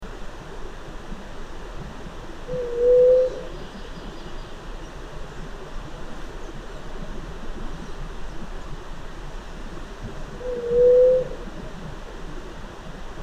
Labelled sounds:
White-tipped Dove (Leptotila verreauxi)
- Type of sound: song
- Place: Quebrada la Honda, zona 1, Ibagué, Tolima, Colombia
- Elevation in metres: 850
- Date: 2017-07-20 11:44